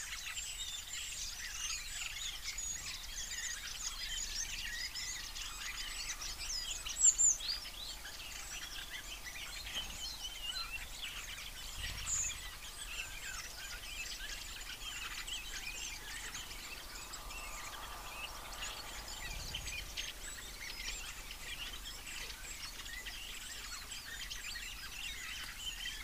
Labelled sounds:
Redwing (Turdus iliacus)